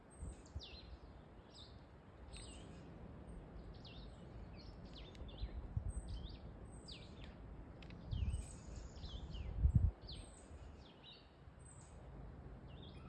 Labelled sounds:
Blue-headed Vireo (Vireo solitarius)
- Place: Corkscrew Swamp, Collier County, Florida, United States
- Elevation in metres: 10
- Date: 2022-03-13